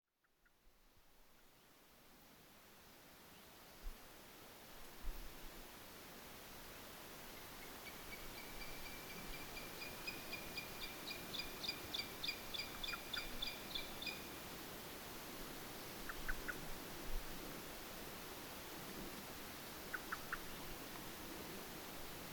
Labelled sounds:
Booted Eagle (Hieraaetus pennatus)
- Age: juvenile
- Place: Arrondissement de Chalon-sur-Saône (near Sainte-Hélène), Saône-et-Loire, Bourgogne-Franche-Comté, France
- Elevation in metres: 480
- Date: 2022-08-18 09:00